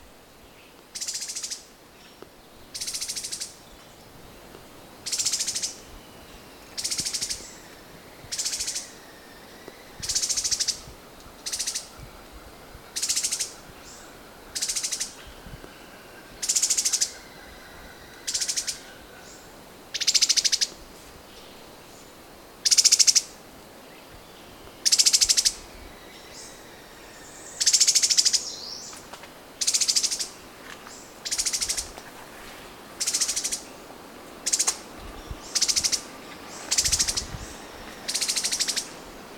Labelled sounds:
White-bibbed Antbird (Myrmoderus loricatus)
- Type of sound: alarm call, call
- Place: Poções, Bahia, Brazil
- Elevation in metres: 1000
- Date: 2017-11-06 08:00